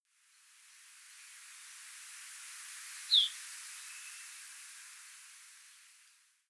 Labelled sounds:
Lapland Longspur (Calcarius lapponicus)
- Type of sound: flight call
- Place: Arnhem, Arnhem, Gelderland, Netherlands
- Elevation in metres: 10
- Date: 2019-10-14 07:26
- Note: dragging flight call